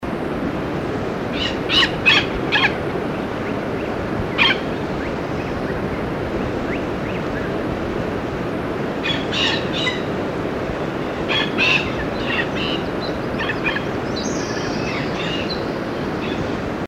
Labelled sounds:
Golden-plumed Parakeet (Leptosittaca branickii)
- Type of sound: flight call
- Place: Zamora-Chinchipe: Quebrada Honda, Ecuador
- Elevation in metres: 2500
- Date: 1998-01-20 6:34